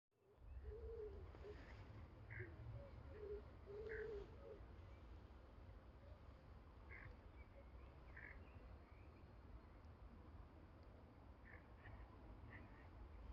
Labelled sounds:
Tufted Duck (Aythya fuligula)
- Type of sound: call
- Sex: female
- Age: adult
- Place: Cordenons, Provincia di Pordenone, Friuli-Venezia Giulia, Italy
- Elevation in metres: 30
- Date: 2022-04-18 19:38